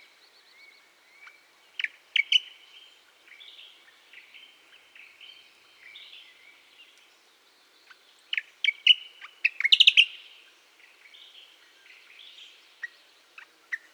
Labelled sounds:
Gray's Grasshopper Warbler (Helopsaltes fasciolatus)
- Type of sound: song